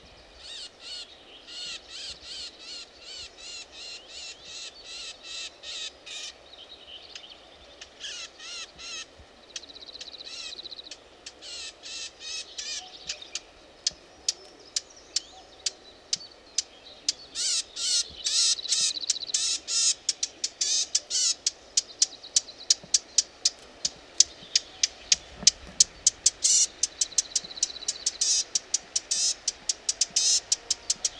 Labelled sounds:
Eurasian Blackcap (Sylvia atricapilla)
- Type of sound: alarm call
- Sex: male
- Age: adult
- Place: Arrondissement de Bergerac (near Le Buisson-de-Cadouin), Dordogne, Nouvelle-Aquitaine, France
- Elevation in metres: 190
- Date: 2024-04-21 09:00